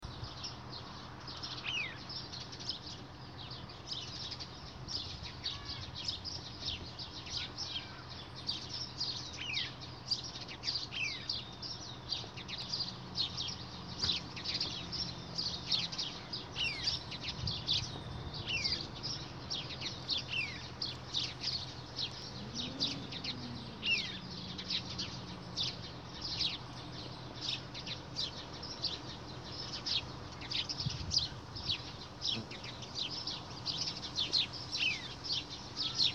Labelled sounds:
Grey Hypocolius (Hypocolius ampelinus)
- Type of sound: call
- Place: امامزاده عبدالله جاده قم گرمسار, Iran
- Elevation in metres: 800
- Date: 2020-06-28 13:30